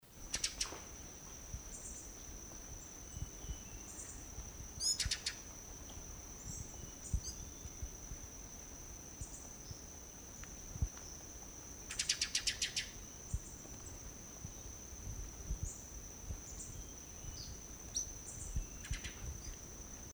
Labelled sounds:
Ochre-breasted Tanager (Chlorothraupis stolzmanni)
- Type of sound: call
- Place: 2.7km E Alto Tambo, Esmeraldas, Ecuador
- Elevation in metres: 890
- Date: 1997-07-28 08:30
- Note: Natural calls from at least one bird possibly attending an army ant swarm